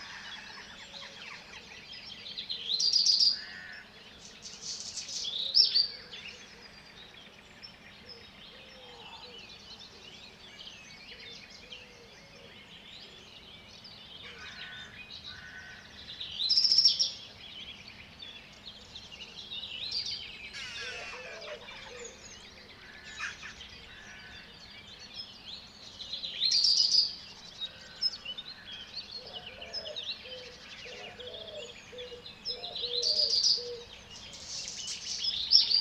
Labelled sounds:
Black Redstart (Phoenicurus ochruros)
- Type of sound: song